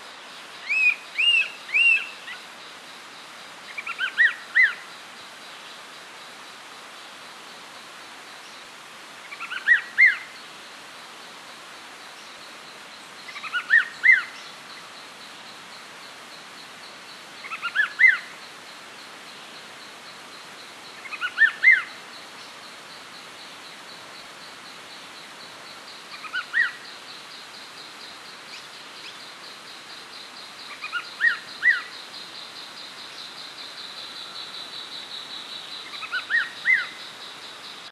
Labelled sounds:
Greyish Mourner (Rhytipterna simplex)